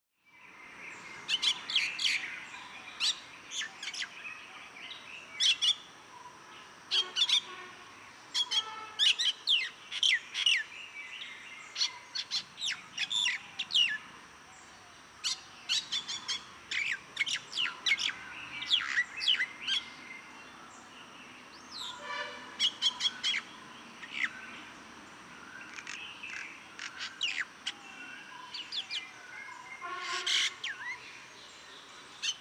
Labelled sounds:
Common Myna (Acridotheres tristis)
- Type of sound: call
- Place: Kitulgala village area, Sri Lanka
- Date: 2016-03-23 6:00